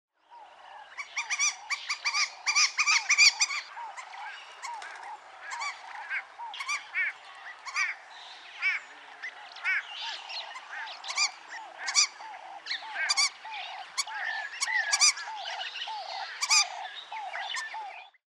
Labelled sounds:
Northern White-crowned Shrike (Eurocephalus ruppelli)
- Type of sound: call
- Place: South of Yabello, Ethiopia
- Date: 2015-12-15 18:00